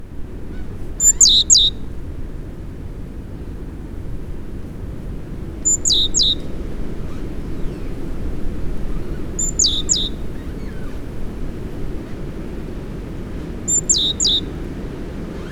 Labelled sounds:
Great Tit (Parus major)
- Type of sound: call
- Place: Ryedale District (near West Lutton), North Yorkshire, England, United Kingdom
- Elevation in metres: 100
- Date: 2012-01-07 08:07